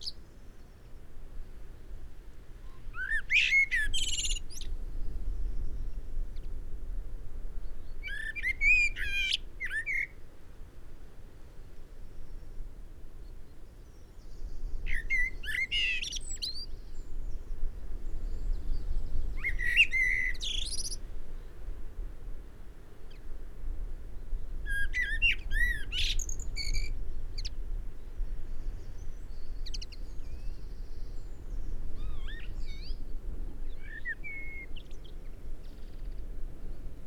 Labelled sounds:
Common Blackbird (Turdus merula)
- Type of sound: song